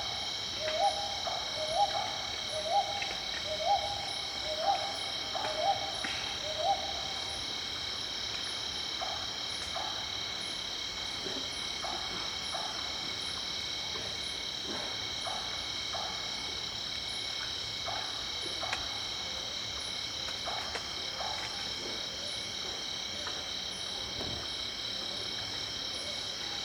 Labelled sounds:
Brown Hawk-Owl (Ninox scutulata)
- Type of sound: song